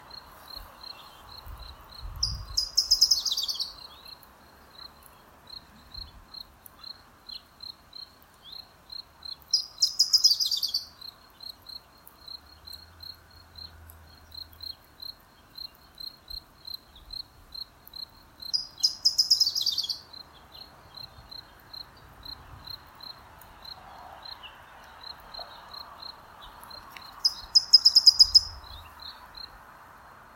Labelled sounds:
California Towhee (Melozone crissalis)
- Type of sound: song
- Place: Davis, Yolo County, California, United States
- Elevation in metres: 10
- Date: 2019-05-27 09:30
- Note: song with slightly longer ending